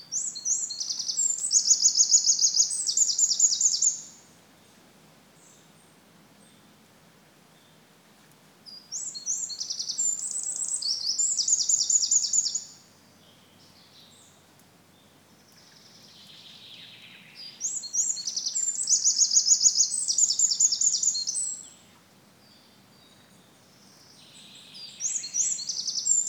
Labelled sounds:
Eurasian Wren (Troglodytes troglodytes)
- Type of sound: song